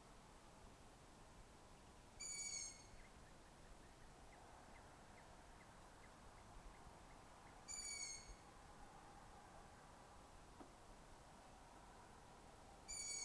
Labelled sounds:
Long-eared Owl (Asio otus)
- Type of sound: begging call